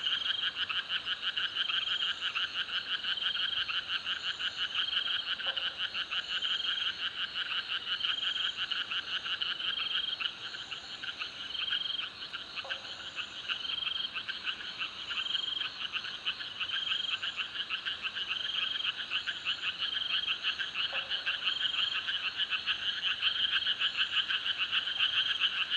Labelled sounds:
Broad-palmed Frog (Litoria latopalmata)
- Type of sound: advertisement call